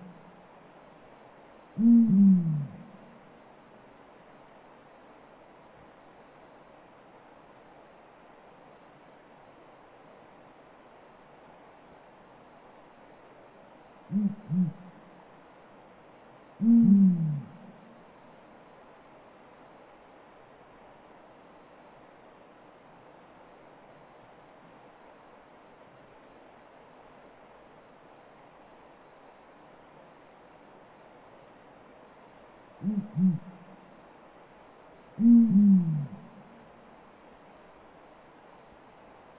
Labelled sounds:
Blakiston's Fish Owl (Bubo blakistoni)
- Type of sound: duet